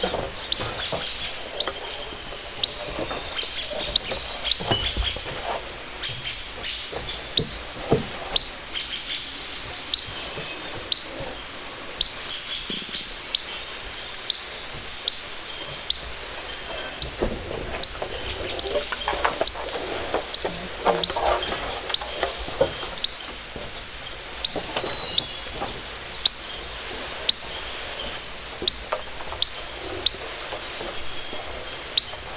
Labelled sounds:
Black-capped Flycatcher (Empidonax atriceps)
- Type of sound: call?